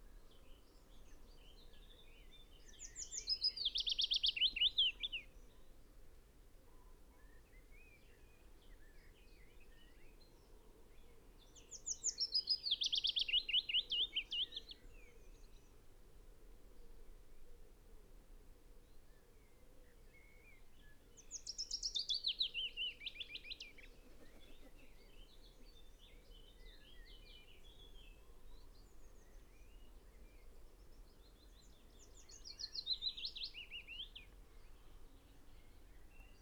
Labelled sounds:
Willow Warbler (Phylloscopus trochilus)
- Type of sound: song
- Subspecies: trochilus
- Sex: male
- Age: adult
- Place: Ryedale District (near West Lutton), North Yorkshire, England, United Kingdom
- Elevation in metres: 90
- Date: 2022-05-08 06:34